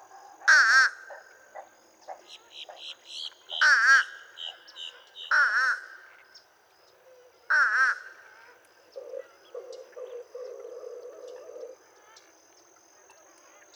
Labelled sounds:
Fish Crow (Corvus ossifragus)
- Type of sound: call